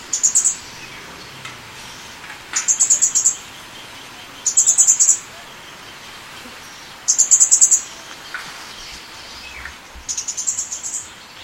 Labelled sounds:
Scarlet-backed Flowerpecker (Dicaeum cruentatum)
- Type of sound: call
- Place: Air Hitam Dalum, Perak, Malaysia
- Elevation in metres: 20
- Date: 2013-09-01 11:00